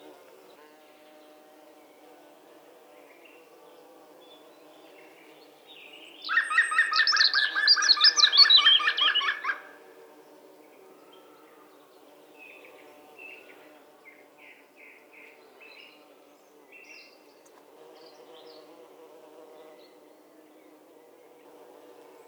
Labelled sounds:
European Green Woodpecker (Picus viridis)
- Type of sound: call